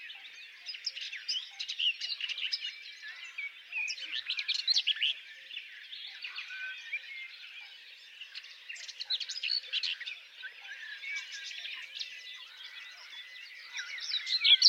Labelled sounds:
Common Whitethroat (Curruca communis)
- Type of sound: song